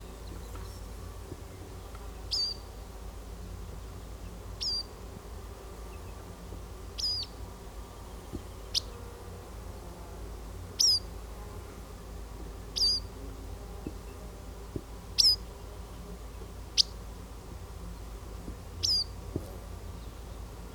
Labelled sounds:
Rock Sparrow (Petronia petronia)
- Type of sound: call
- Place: Puimoisson, Alpes-de-Haute-Provence, Provence-Alpes-Côte d'Azur, France
- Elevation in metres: 650
- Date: 2020-05-05 16:56